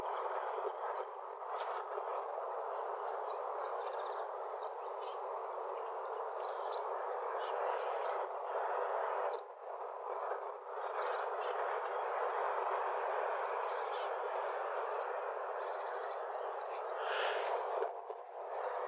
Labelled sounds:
Barn Swallow (Hirundo rustica)
- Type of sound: flight call
- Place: Bobingen / Schwettinger -in Bayern, Germany
- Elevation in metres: 516
- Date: 2018-10-15
- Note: in smaller mixed forest... [ ....also at a tree nursey] -- by walk of me {moved with my rollator} ... time/day now: Monday 15.10.2018--...morning ..xx a.m..MEZ . place: (( KUSApoleWOIDmitTEbisWertac15,4km-3F )) . here: ... [month10!!-year2018-walks-µ] .... all birds of this 15.10.18 walkingtour in octob. 18 see here . ..... Plus some other walks in this wood area in October 2018..see here . ... background noise: traffic -- forestry worker -- aircraft -- my rollator -- .. handling with my DM 550